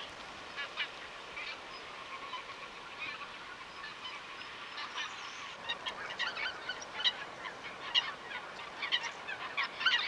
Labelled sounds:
Greater White-fronted Goose (Anser albifrons)